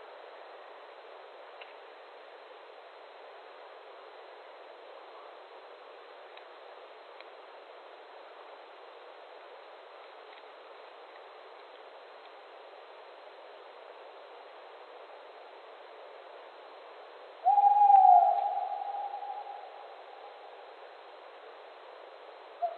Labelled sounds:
Tawny Owl (Strix aluco)
- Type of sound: song